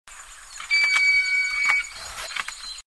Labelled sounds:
Whistling Heron (Syrigma sibilatrix)
- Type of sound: flight call
- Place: Lolita, Dpto Presidente Hayes, Paraguay
- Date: 2007-10-13